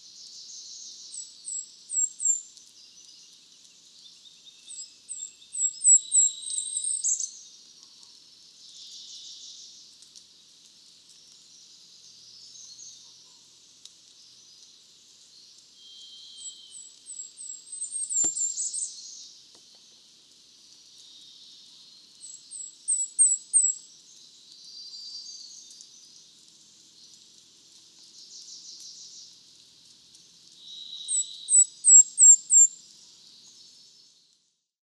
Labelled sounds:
Golden-crowned Kinglet (Regulus satrapa)
- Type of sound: song